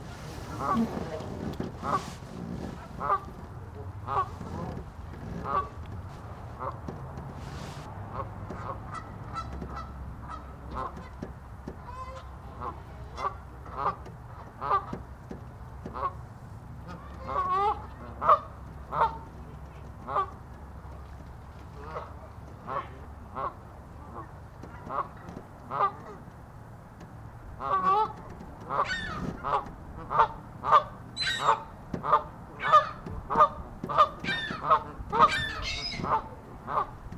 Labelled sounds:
Canada Goose (Branta canadensis)
- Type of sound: call
- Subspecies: moffitti
- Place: Loveland, Larimer County, Colorado, United States
- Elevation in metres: 1500
- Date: 2016-03-13 11:30
- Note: Suburban park duck-feeding area (North Lake Park). Recording unaltered. Sounds from a few birds in a flock of about 20 large resident Canada Geese. These birds are thought to have integrated genetically with introduced "maxima" subspecies